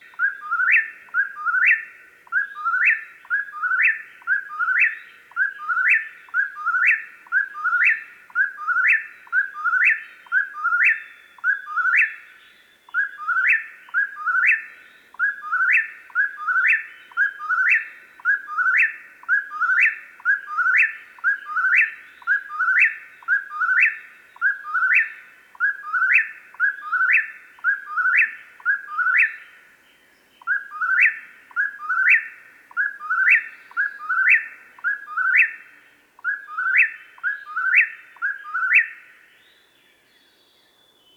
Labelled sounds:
Eastern Whip-poor-will (Antrostomus vociferus)
- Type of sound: song
- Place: Kettle Moraine State Park, South Unit, Waukesha Co., Wisconsin, United States
- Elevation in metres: 305
- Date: 2012-04-24 05:20